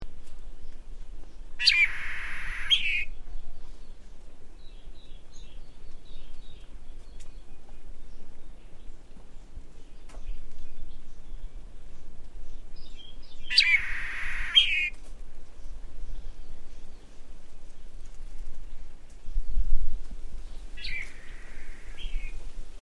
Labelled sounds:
Vegetarian Finch (Platyspiza crassirostris)
- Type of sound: song
- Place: Camino a Bahia Tortuga, Puerto Ayora, Santa Cruz, Galapagos, Ecuador
- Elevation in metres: 30
- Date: 2011-04-03 09:25